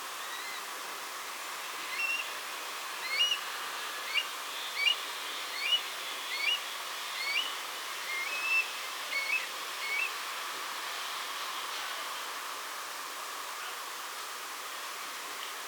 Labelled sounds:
Eurasian Stone-curlew (Burhinus oedicnemus)
- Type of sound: nocturnal flight call
- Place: Premià de Mar, Spain
- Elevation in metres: 0
- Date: 2021-11-18 22:30